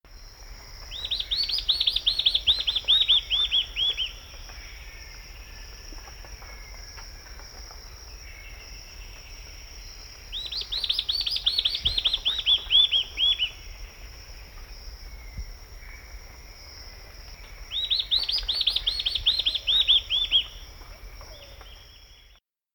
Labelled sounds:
Spot-backed Antbird (Hylophylax naevius)
- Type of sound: call, song
- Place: BDFFP, Amazonas state, Brazil
- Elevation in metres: 110